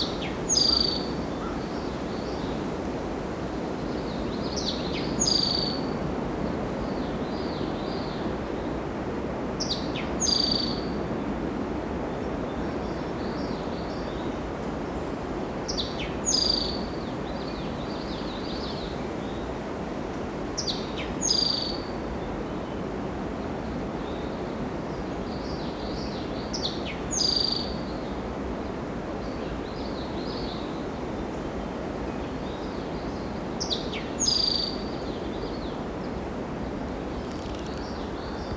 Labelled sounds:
Eastern Towhee (Pipilo erythrophthalmus)
- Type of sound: song